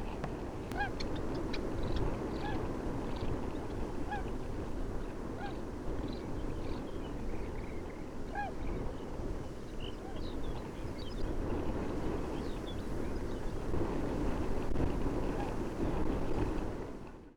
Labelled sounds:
Tundra Swan (Cygnus columbianus)
- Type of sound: song